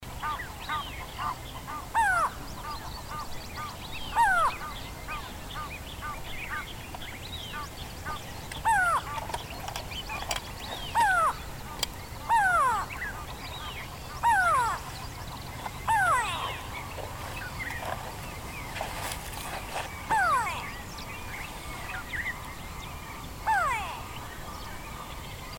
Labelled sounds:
Grey Go-away-bird (Crinifer concolor)
- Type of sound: call
- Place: Marloth Park, Mpumalanga, South Africa
- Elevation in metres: 240
- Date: 2018-11-19 06:00